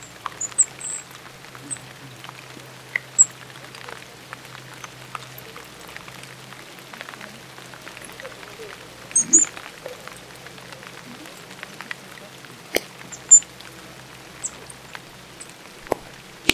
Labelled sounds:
Coal Tit (Periparus ater)
- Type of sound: call, song
- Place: Pangolakha WLS, East Sikkim, Sikkim, India
- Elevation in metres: 2500
- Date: 2019-09-29 15:30
- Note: Bird calling in heavy rain